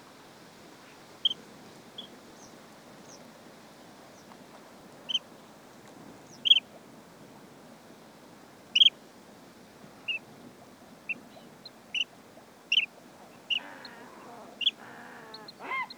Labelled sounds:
Lesser Sand Plover (Charadrius mongolus)